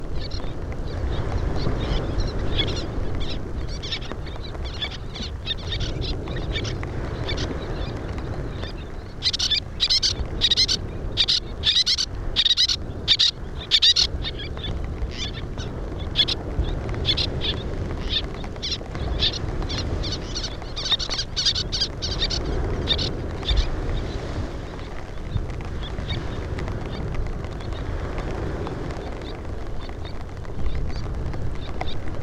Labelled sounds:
Little Tern (Sternula albifrons)
- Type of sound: flight call
- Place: Ireland (near Kilcoole), Wicklow, County Wicklow, Ireland
- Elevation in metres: 30
- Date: 2021-05-05 17:00
- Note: With rain